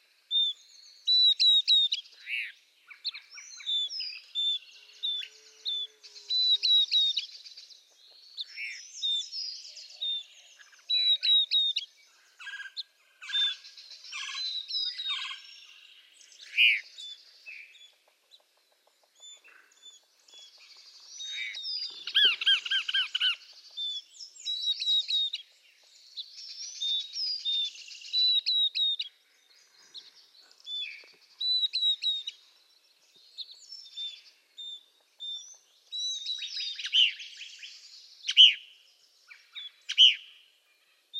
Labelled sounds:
Northern Beardless Tyrannulet (Camptostoma imberbe)
- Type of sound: dawn song